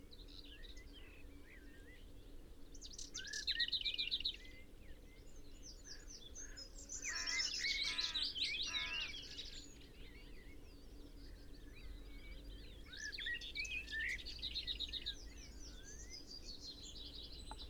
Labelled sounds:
Lesser Whitethroat (Curruca curruca)
- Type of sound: song
- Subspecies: curruca
- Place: Ryedale District (near Helperthorpe), North Yorkshire, England, United Kingdom
- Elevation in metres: 80
- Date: 2020-05-02 06:27